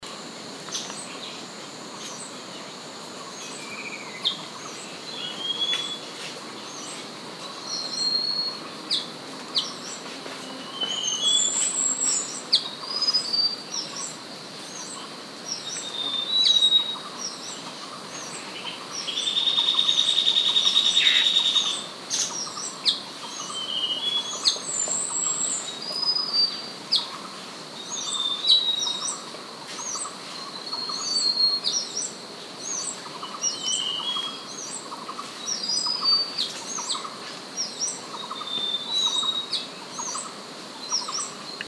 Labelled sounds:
Black-headed Parrotbill (Psittiparus margaritae)
- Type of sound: call
- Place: east of Ho Tuyen Lam Lake, Dalat Plateau, Lam Ha District, Lâm Đồng, Vietnam
- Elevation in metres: 1500
- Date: 2014-03-04 13:51